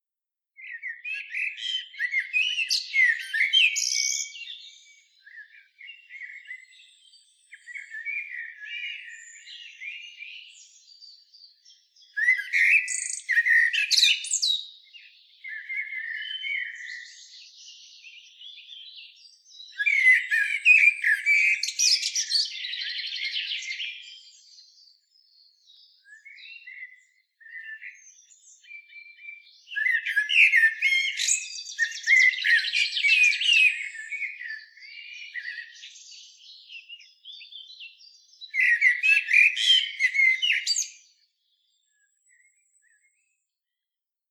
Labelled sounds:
Common Blackbird (Turdus merula)
- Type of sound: song
- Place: Oefter Wald, Essen-Kettwig, Nordrhein-Westfalen, Germany
- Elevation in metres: 100
- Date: 2017-06-04 14:14